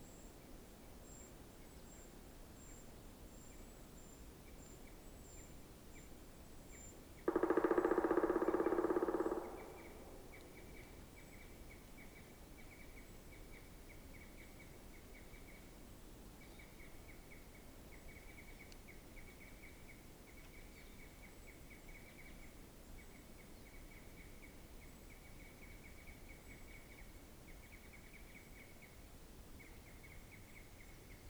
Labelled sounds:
Black Woodpecker (Dryocopus martius)